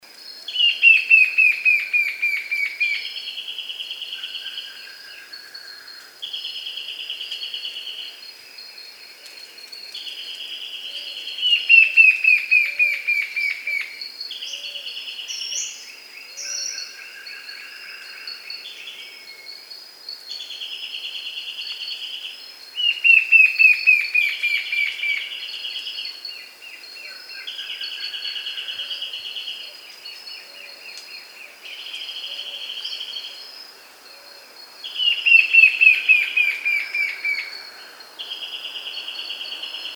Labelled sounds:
Fringe-backed Fire-eye (Pyriglena atra)
- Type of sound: song
- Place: 20km northeast of Esplanada, BA, Brazil
- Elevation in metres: 150
- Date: 2007-09-16 05:28
- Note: Male, response to playback